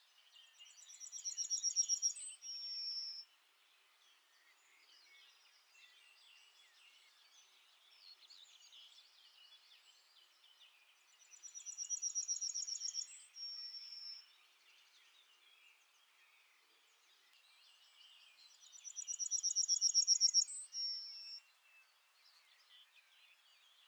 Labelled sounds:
Yellowhammer (Emberiza citrinella)
- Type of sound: song
- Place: Hensies, Hainaut, Région wallonne, Belgium
- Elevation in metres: 20
- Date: 2015-06-12 08:30